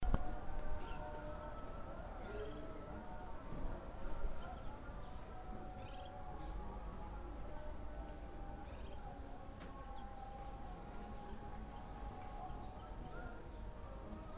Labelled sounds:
Kirk's White-eye (Zosterops kirki)
- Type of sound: call, song
- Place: Moroni, Moroni, Ngazidja, Comoros
- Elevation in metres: 20
- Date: 2014-09-30 12:30